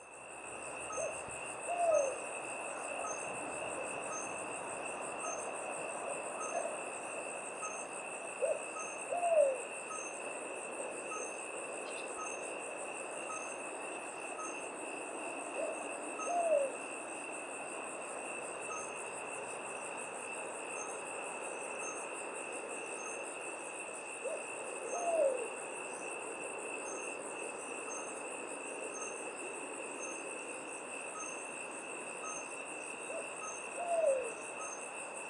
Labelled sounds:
Northern White-faced Owl (Ptilopsis leucotis)
- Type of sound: song
- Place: Palmarin, Fatick, Senegal
- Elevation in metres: 2
- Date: 2016-11-24 22:40